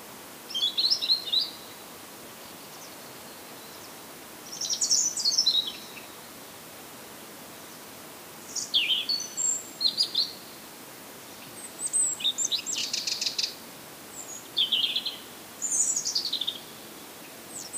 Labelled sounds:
European Robin (Erithacus rubecula)
- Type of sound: song
- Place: Budens, Vila do Bispo, Faro, Portugal
- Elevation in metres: 130
- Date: 2020-10-29 08:30